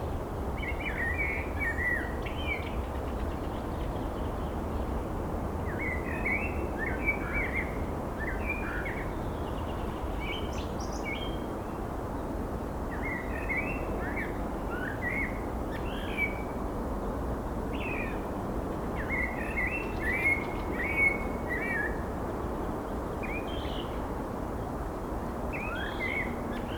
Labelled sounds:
Song Thrush (Turdus philomelos)
- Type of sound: song